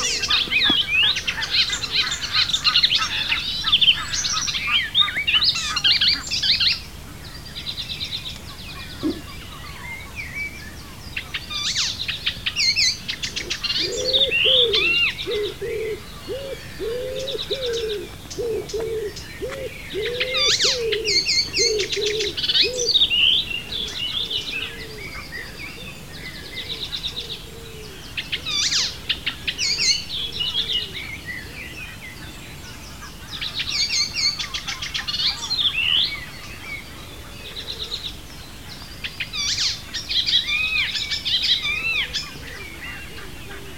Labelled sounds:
Icterine Warbler (Hippolais icterina)
- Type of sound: song